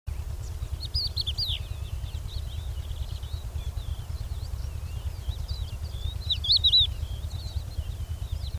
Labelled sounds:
Crested Lark (Galerida cristata)
- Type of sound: flight call
- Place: sidi moussa-oualidia, el jadida, marruecos, Morocco
- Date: 2017-06-19